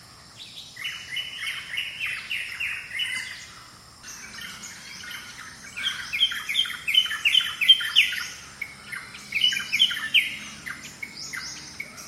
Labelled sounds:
Bronzed Drongo (Dicrurus aeneus)
- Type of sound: call
- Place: Nilambur, Malappuram, Kerala, India
- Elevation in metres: 40
- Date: 2014-12-13 09:00